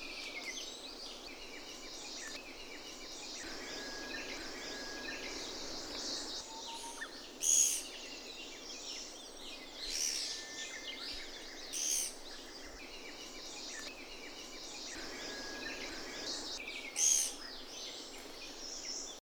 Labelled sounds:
Japanese Pygmy Woodpecker (Yungipicus kizuki)